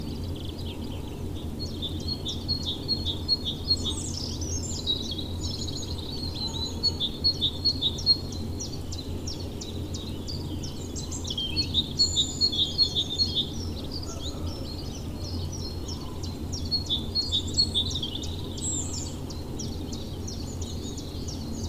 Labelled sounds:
Great Tit (Parus major)
- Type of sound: call
- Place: Loosbroek, Bernheze, Noord-Brabant, Netherlands
- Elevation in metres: 10
- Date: 2021-05-01 06:16